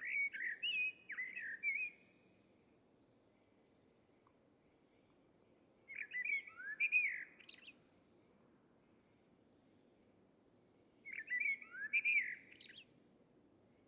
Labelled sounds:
Common Blackbird (Turdus merula)
- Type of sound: song